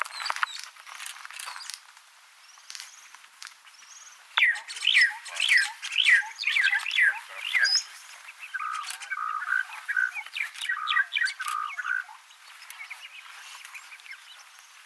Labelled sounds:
White-crested Helmetshrike (Prionops plumatus)
- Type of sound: song
- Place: Bale, Oromia, Ethiopia
- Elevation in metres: 1300
- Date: 2019-11-03 12:30